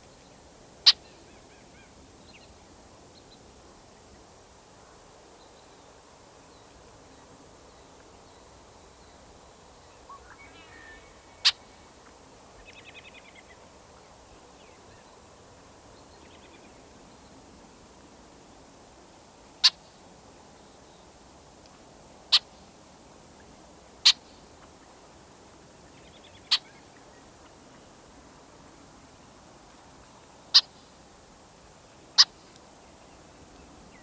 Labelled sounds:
Brewer's Blackbird (Euphagus cyanocephalus)
- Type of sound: call